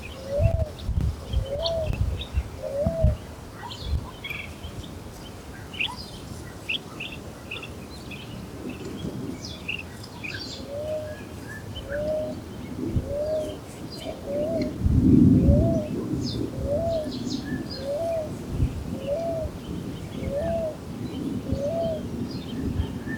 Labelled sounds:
Common Ground Dove (Columbina passerina)
- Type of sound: song